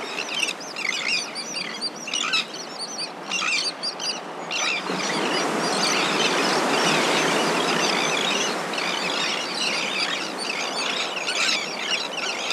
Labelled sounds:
Elegant Tern (Thalasseus elegans)
- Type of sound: call